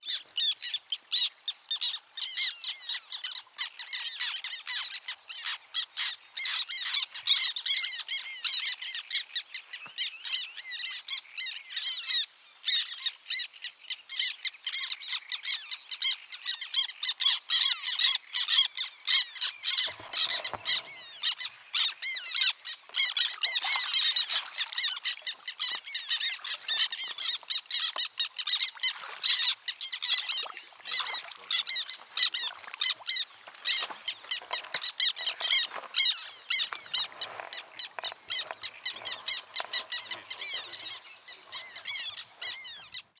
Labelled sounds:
Black Tern (Chlidonias niger)
- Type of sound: alarm call, call
- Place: Aardlapalu, Kastre Rural Municipality, Tartu maakond, Estonia
- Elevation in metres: 30
- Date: 2022-06-06 05:30